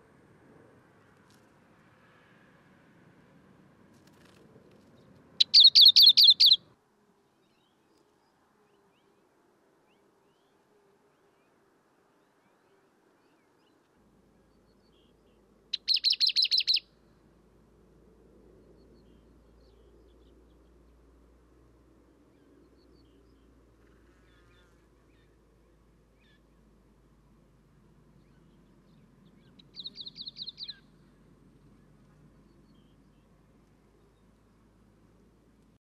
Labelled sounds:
Sulphur-bellied Warbler (Phylloscopus griseolus)
- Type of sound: song